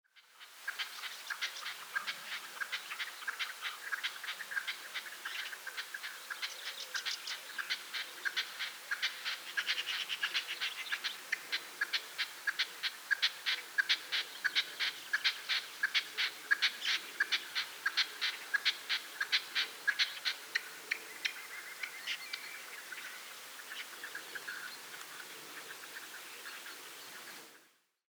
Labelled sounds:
Red-legged Partridge (Alectoris rufa)
- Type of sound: call
- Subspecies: intercedens
- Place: Parque Natural Sierra de Andujar, Spain
- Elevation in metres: 550
- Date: 2014-04-05 7:00